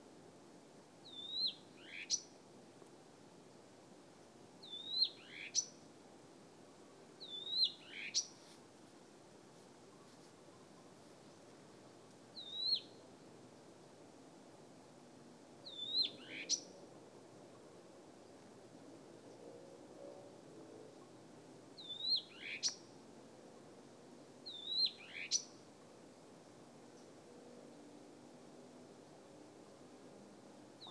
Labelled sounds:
Blyth's Reed Warbler (Acrocephalus dumetorum)
- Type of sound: song
- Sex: male
- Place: Årnestangen parkering, Rælingen, Viken, Norway
- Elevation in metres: 100
- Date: 2023-06-11 00:40